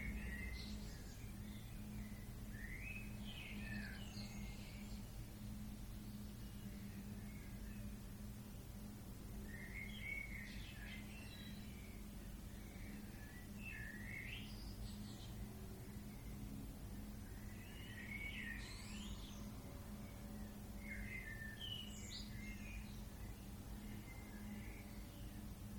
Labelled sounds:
Common Blackbird (Turdus merula)
- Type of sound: song